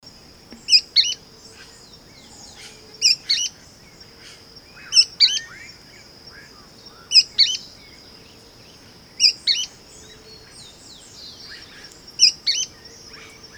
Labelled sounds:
Sooty-fronted Spinetail (Synallaxis frontalis)
- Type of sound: song
- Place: Fazenda Colorado, Londrina - PR, Brazil
- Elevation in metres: 500
- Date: 2014-10-16 08:11